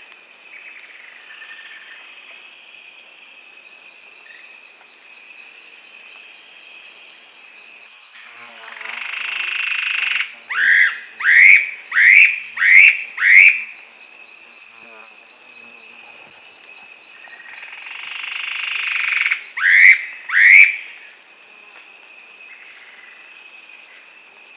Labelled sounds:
Cryptic Treehunter (Cichlocolaptes mazarbarnetti)
- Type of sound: dawn song